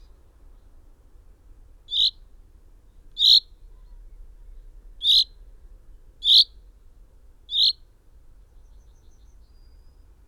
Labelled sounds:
Common Chaffinch (Fringilla coelebs)
- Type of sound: call